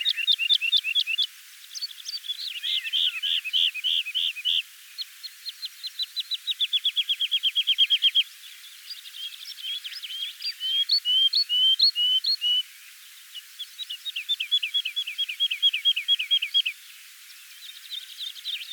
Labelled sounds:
Woodlark (Lullula arborea)
- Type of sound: song